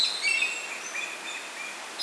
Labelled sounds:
Common Black Hawk (Buteogallus anthracinus)
- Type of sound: call
- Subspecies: anthracinus
- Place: Km 260 on Hwy 16 to Yecora, Sonora, Mexico
- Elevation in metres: 1700
- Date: 2015-08-15 10:40
- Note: High pass filter ran and amplified. Didn't take notes on the age, odd high elevation habitat. Called just after it was attacked by a Red-tailed Hawk which I had just missed recording